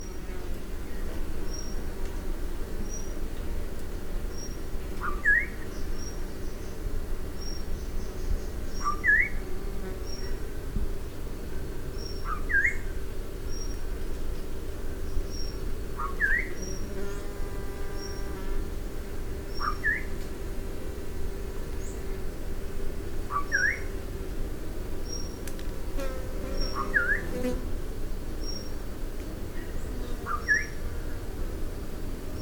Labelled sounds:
Sunda Scimitar Babbler (Pomatorhinus bornensis)
- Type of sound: call
- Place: Gunung Nomboyukong, Serinsim Substation, Kinabalu Park, Malaysia
- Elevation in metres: 1200
- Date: 2014-08-11 07:41
- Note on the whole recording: Nomboyukong is a small mountain near Tambuyukon with a smallish patch of highland habitat near the peak. This recording was taken near the peak and the bird was not seen